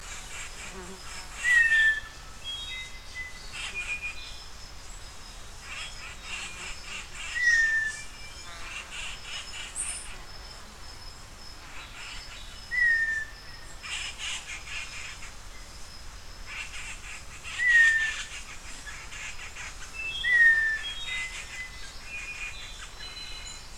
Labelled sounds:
Blue-crowned Chlorophonia (Chlorophonia occipitalis)
- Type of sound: call
- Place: Valle Nacional road, Oaxaca, Mexico
- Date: 2003-04-16 10:00
- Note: ID certainty 100%. (Archiv. tape 168 side B track 2 seq. A)